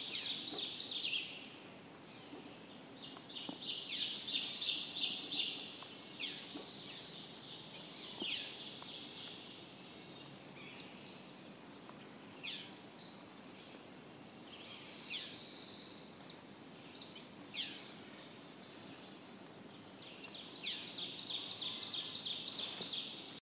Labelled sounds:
Ovenbird (Seiurus aurocapilla)
- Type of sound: song